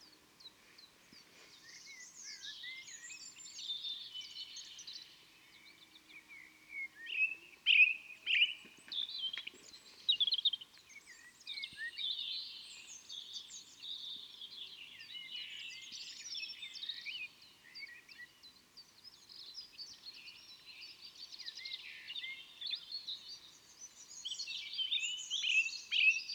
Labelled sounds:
Ring Ouzel (Turdus torquatus)
- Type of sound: song